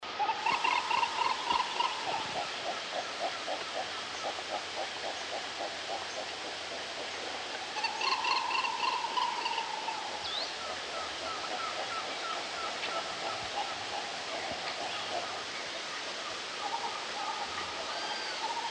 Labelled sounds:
Green Ibis (Mesembrinibis cayennensis)
- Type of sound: call, song
- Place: Rio Javaezinho, Parque Estadual do Cantão, Pium, Tocantins, Brazil
- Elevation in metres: 170
- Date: 2000-01-25 8:05
- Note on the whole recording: DCB 305-5